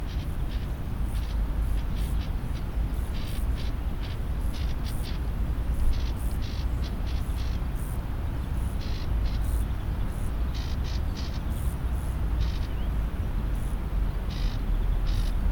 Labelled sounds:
Eurasian Reed Warbler (Acrocephalus scirpaceus)
- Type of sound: call
- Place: Piazzola elisoccorso (near Località Produttiva I), Provincia autonoma di Trento, Trentino-Alto Adige, Italy
- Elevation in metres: 220
- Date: 2021-09-18 11:10